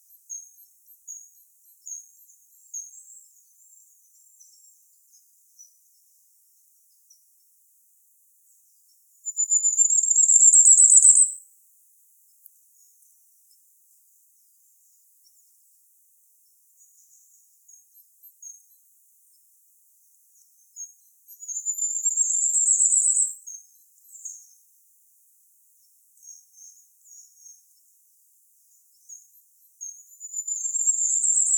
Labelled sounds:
Common Firecrest (Regulus ignicapilla)
- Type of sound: call